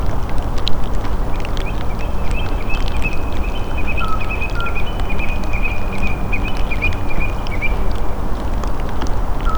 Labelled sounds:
Eurasian Stone-curlew (Burhinus oedicnemus)
- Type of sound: nocturnal flight call
- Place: Arrondissement de Tulle (near Tulle), Corrèze, Nouvelle-Aquitaine, France
- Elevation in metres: 320
- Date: 2024-03-01 23:30
- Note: Enregistrement nocturne Pierre